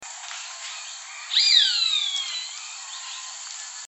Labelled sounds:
Roadside Hawk (Rupornis magnirostris)
- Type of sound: call
- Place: Finca San Jorge, Morelia/Caquetá, Colombia
- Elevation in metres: 240
- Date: 2020-05-10 09:00